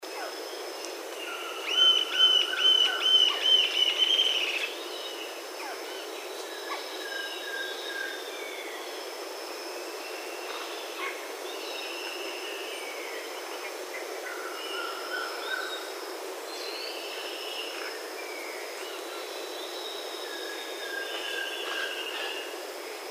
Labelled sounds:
Rufous-tailed Jacamar (Galbula ruficauda)
- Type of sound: song
- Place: Pousada Rio Azul, PA, Brazil
- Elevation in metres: 220
- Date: 2007-07-30 07:57